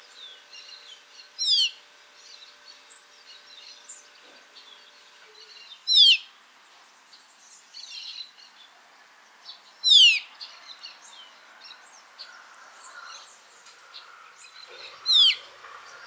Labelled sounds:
Variable Oriole (Icterus pyrrhopterus)
- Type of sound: begging call
- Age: juvenile
- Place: Brotas, Brotas, São Paulo, Brazil
- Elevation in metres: 650
- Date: 2019-04-21 08:00